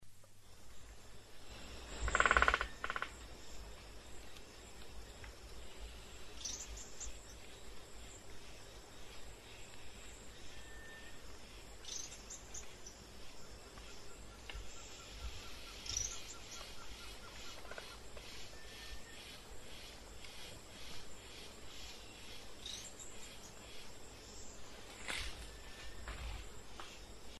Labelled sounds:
Rufous-breasted Piculet (Picumnus rufiventris)
- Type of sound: song
- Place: Amazonia Lodge, Rio Alto Madre De Dios, Madre De Dios, Peru
- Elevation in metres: 500
- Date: 2005-07-31 07:10